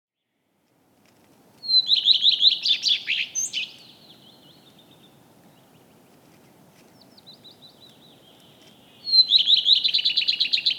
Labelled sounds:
Common Redstart (Phoenicurus phoenicurus)
- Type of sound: song
- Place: Älvdalen Municipality, Dalarna County, Sweden
- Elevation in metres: 700
- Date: 2022-05-30 05:00